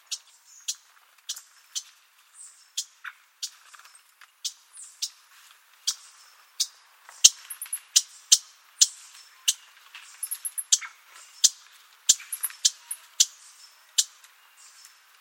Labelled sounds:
Black-fronted Brushfinch (Atlapetes nigrifrons)
- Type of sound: call
- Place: Cesar, Manaure, Serranía del Perijá, arriba de El Cinco, Colombia
- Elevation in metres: 2800
- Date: 2016-12-13 08:00